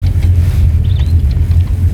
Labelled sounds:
Sombre Greenbul (Andropadus importunus)
- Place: Karongwe PGR, Mopani District Municipality, Limpopo, South Africa
- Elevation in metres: 500
- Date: 2022-07-06 06:45
- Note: On wildlife drive, I think near a marshy stream. An isolated vocalization -- recording continues several more seconds, but no more calls were forthcoming